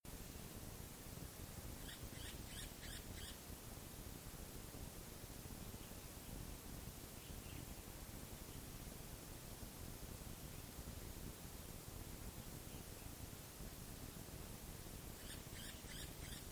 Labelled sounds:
Red-throated Wryneck (Jynx ruficollis)
- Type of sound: call, song
- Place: Mara Siria Camp, Mara Triangle, Kenya
- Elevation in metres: 1800
- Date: 2014-10-26 08:00